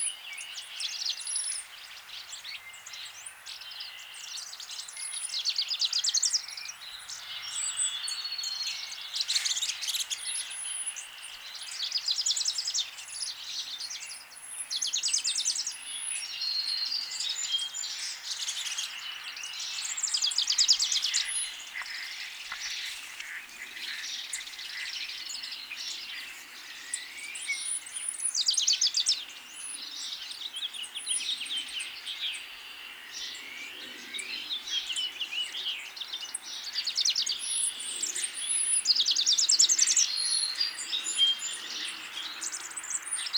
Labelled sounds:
Chipping Sparrow (Spizella passerina)